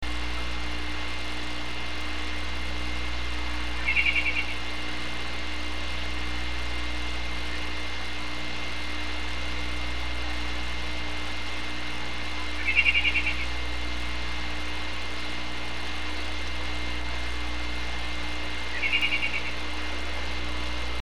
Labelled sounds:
Pale-breasted Thrush (Turdus leucomelas)
- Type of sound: call
- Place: Praia do Gamela, Sirinhaém, Pernambuco, Brazil
- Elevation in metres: 0
- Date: 2003-10-04 16:30